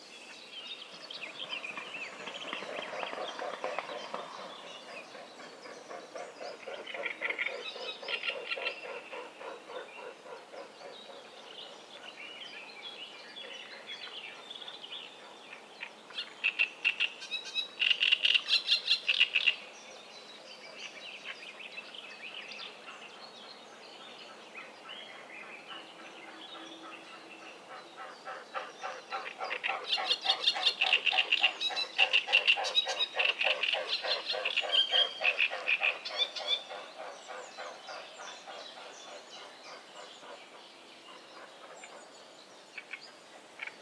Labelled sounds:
Mute Swan (Cygnus olor)
- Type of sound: wing beats
- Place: Noteć Forest, Greater Poland Voivodeship, Poland
- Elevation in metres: 70
- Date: 2022-06-09 07:40
- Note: small lake in the pine forest, 2 males singing & conflict